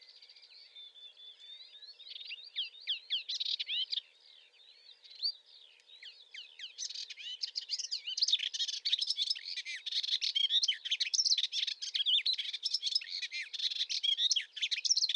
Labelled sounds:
Melodious Warbler (Hippolais polyglotta)
- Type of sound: song
- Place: Chavenay, Yvelines, Île-de-France, France
- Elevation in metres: 130
- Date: 2020-05-08 09:00